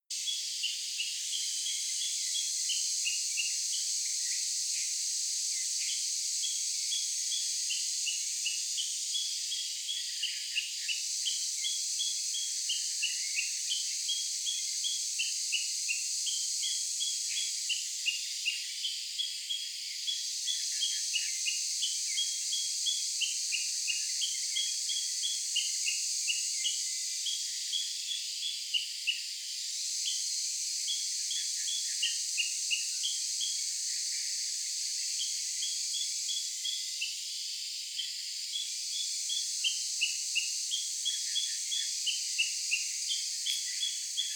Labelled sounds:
Olive Sunbird (Cyanomitra olivacea)
- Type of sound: call
- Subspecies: granti
- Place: Unguja Ukuu (western part of Jozani NP_rarely visited_includes birds from just outside the forest), Tanzania
- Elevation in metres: 35
- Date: 2021-02-02 06:52